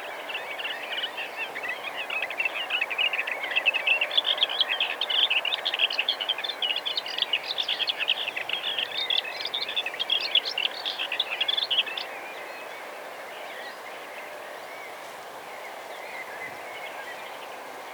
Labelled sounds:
Booted Warbler (Iduna caligata)
- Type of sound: song